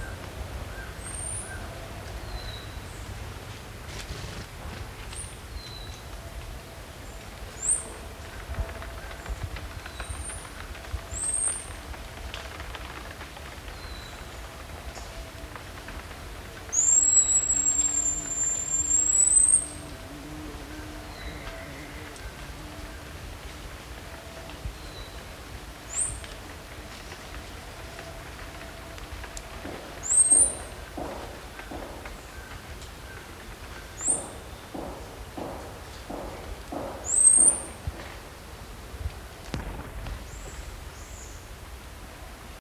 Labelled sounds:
Golden-breasted Fruiteater (Pipreola aureopectus)